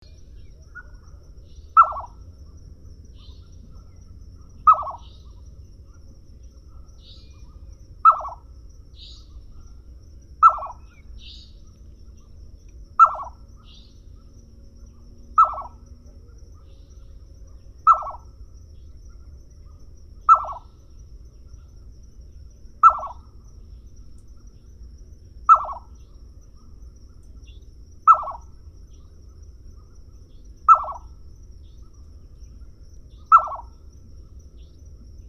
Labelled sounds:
Jerdon's Nightjar (Caprimulgus atripennis)
- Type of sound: call
- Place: Bardez (near Succorro), North Goa, Goa, India
- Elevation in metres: 20
- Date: 2009-02-07 06:40